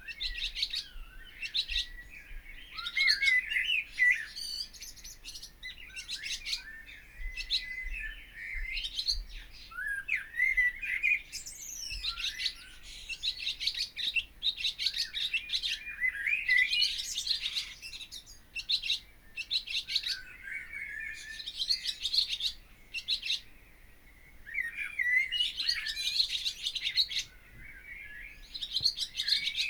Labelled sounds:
Barn Swallow (Hirundo rustica)
- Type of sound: song